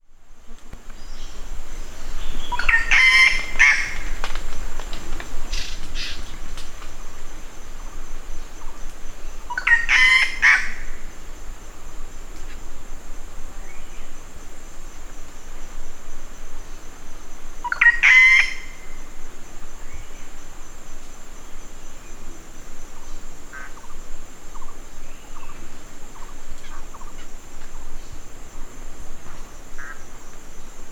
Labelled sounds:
Grey Treepie (Dendrocitta formosae)
- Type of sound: song
- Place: Bird Trail, Phu Suan Sai National Park, Thailand
- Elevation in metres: 1000
- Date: 2014-07-06 12:30